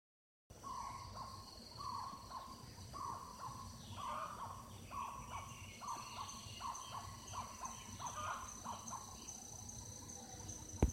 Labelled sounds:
Jungle Owlet (Glaucidium radiatum)
- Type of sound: call
- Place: Jamunamarathur, Vellore, Tamil Nadu, India
- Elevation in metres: 700
- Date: 2017-10-14 06:30
- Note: Two birds were seen in the Forest Guest house compound, calling